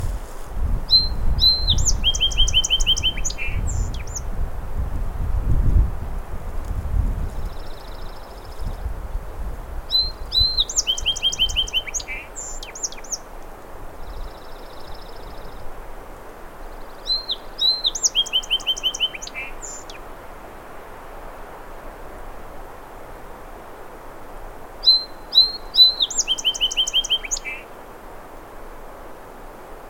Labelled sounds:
Song Sparrow (Melospiza melodia)
- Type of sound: song
- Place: Hwy 774 near the Beaver Mines Lake turnoff, Alberta, Canada
- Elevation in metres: 1400
- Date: 2017-04-13 14:38